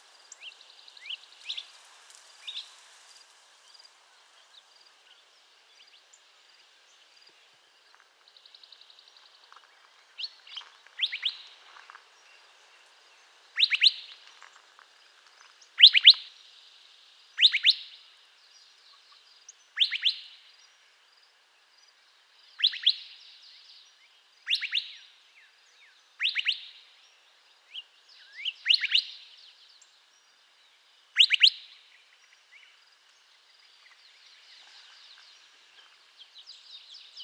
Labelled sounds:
Curve-billed Thrasher (Toxostoma curvirostre)
- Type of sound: call